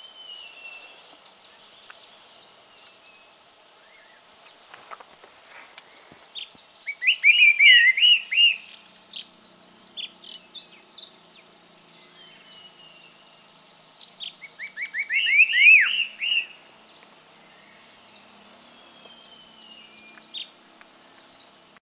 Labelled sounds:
Brown-capped Laughingthrush (Trochalopteron austeni)
- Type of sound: song